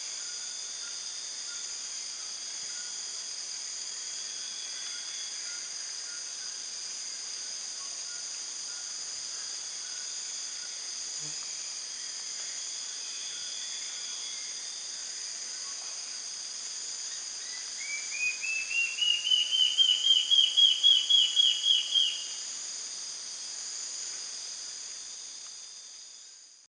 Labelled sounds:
Olivaceous Woodcreeper (Sittasomus griseicapillus)
- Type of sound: song